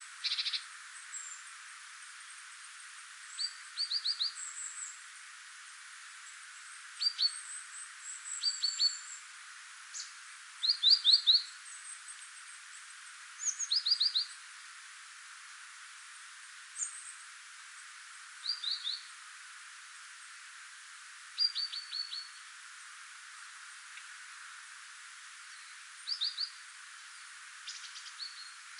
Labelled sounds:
Great Tit (Parus major)
- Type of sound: call
- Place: Siebentischwald, Augsburg, Bavarian Swabia, Bavaria, Germany
- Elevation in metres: 500
- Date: 2014-10-18 12:00